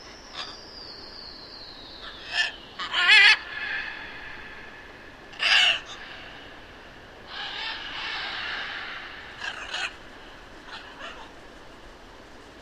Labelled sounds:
Military Macaw (Ara militaris)
- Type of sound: call